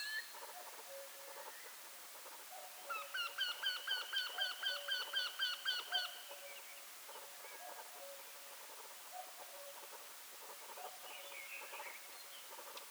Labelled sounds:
Eurasian Wryneck (Jynx torquilla)
- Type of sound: song